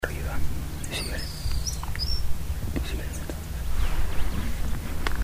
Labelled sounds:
White-winged Black Tyrant (Knipolegus aterrimus)
- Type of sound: song
- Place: Aeropuerto de la ciudad de Catamarca, Catamarca, Argentina
- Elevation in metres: 200
- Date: 2012-04-25